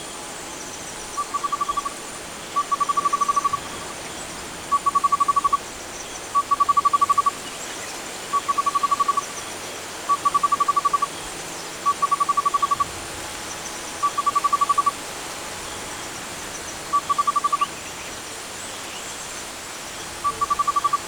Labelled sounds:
Yellow-rumped Tinkerbird (Pogoniulus bilineatus)
- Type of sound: song
- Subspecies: fischeri
- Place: Unguja Ukuu (western part of Jozani NP_rarely visited_includes birds from just outside the forest), Tanzania
- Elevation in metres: 35
- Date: 2021-01-29 13:22